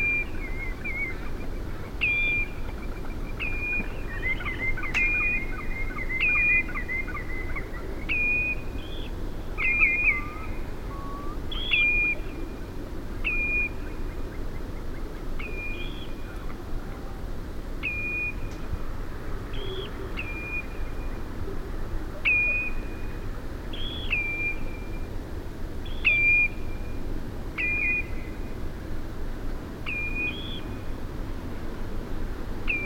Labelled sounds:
Common Greenshank (Tringa nebularia)
- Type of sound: call